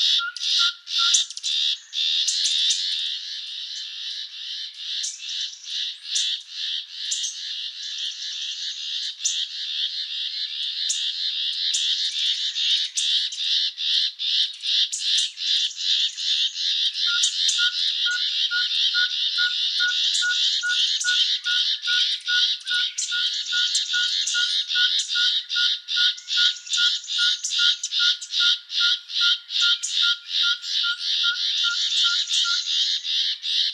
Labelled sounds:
Colima Pygmy Owl (Glaucidium palmarum)
- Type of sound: song